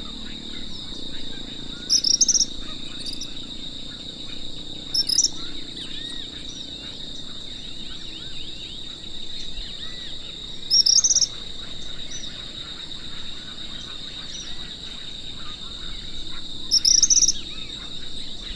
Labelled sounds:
Tropical Kingbird (Tyrannus melancholicus)
- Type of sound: call